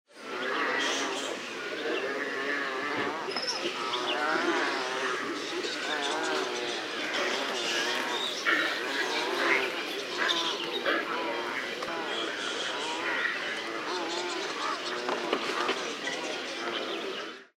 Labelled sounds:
Spot-billed Pelican (Pelecanus philippensis)
- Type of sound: call
- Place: Ranganathittu Bird Sanctuary, Mysore, Mandya County, Karnataka, India
- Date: 2017-04-19 16:45
- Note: Calls in a breeding colony. Not clear whether the low-pitched mooing is of juveniles or of adults which made vibratig movements with their bill sack